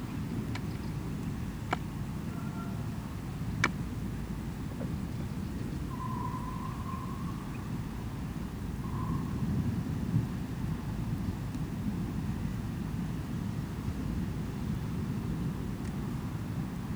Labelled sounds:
Italian Dune Grasshopper (Omocestus uvarovi)
- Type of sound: calling song